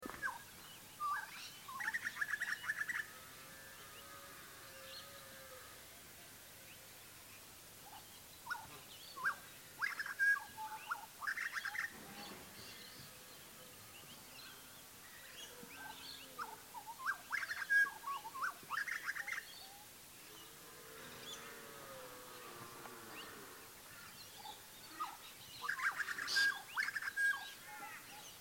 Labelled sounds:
Black-backed Butcherbird (Cracticus mentalis)
- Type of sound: song
- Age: adult
- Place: Artemis Station, Queensland, Australia
- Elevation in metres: 110
- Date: 2022-09-18 06:30
- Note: A bird calling from a tree beside a cattle yard